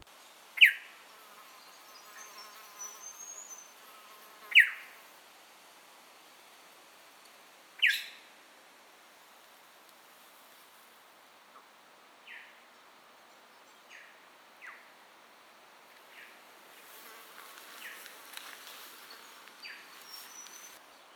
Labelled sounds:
Grey Shrikethrush (Colluricincla harmonica)
- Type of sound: call
- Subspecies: strigata
- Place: Wellington Park, Hobart City Council, Tasmania, Australia
- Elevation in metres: 750
- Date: 2018-01-15 07:30
- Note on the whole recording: Several birds calling to each other in thick scrub with eucalyptus overstory